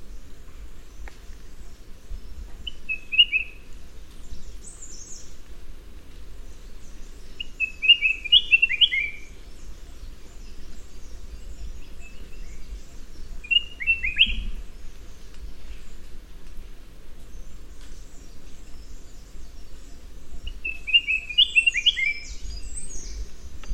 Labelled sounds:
Flame-throated Bulbul (Rubigula gularis)
- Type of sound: call